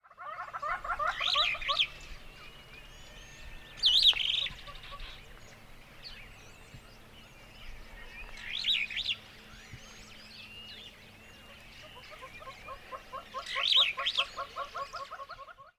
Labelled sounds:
Superb Starling (Lamprotornis superbus)
- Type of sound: call
- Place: Simbo Beach Resort, Lake Langano, Oromia, Ethiopia
- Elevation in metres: 1600
- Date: 2019-04-02 08:00
- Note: One of several birds in area, calling strongly. Also Northern Red-billed Hornbill